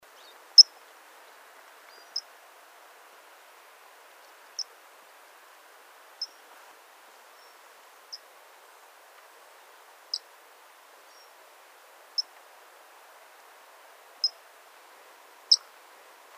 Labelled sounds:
Line-fronted Canastero (Asthenes urubambensis)
- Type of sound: call
- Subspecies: huallagae
- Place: Bosque Unchog, Huanuco, Peru
- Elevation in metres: 3300
- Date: 2009-12-12 10:00